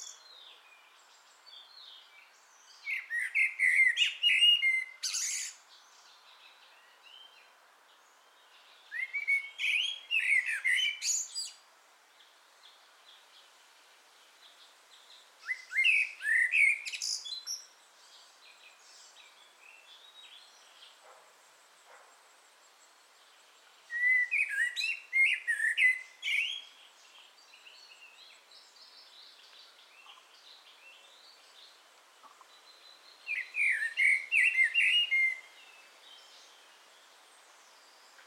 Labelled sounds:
Common Blackbird (Turdus merula)
- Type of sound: song